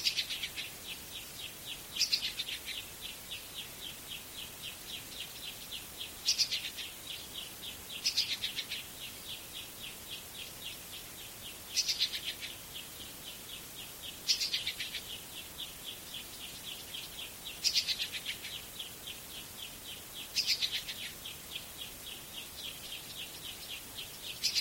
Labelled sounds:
Grey-breasted Spiderhunter (Arachnothera modesta)